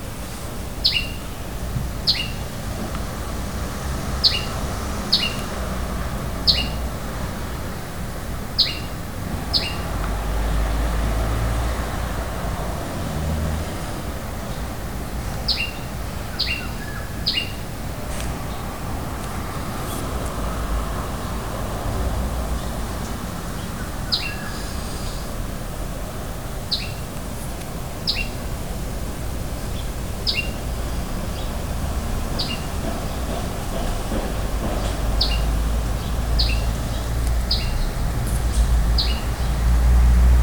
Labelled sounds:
Common Tailorbird (Orthotomus sutorius)